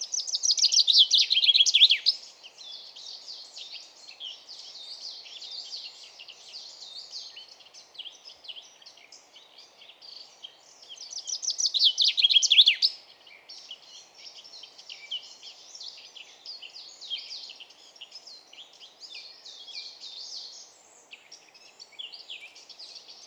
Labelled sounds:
Common Chaffinch (Fringilla coelebs)
- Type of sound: song